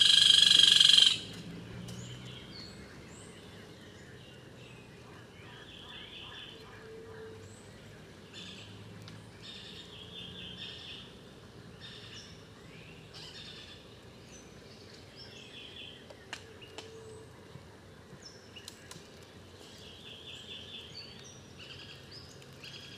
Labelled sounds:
Grey-crowned Woodpecker (Colaptes auricularis)